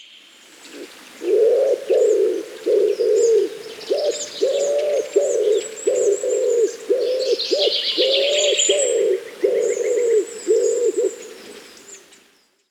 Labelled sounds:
Common Wood Pigeon (Columba palumbus)
- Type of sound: song
- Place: Serranía de Ronda (near Parauta), Málaga, Andalucía, Spain
- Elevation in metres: 1200
- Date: 2016-03-20 08:00